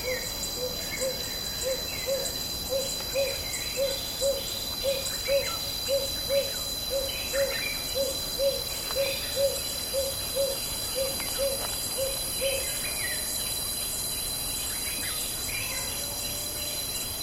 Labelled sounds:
Narina Trogon (Apaloderma narina)
- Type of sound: song